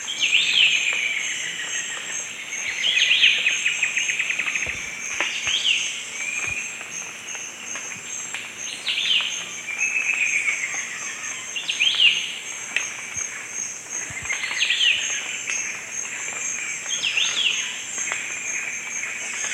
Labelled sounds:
Todd's Antwren (Herpsilochmus stictocephalus)
- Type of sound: song
- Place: Km 67 area, Bolivar, Venezuela
- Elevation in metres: 100
- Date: 2002-08-03 07:30
- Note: ID certainty 100%. (Archiv. tape 159 side A track 8 seq. A)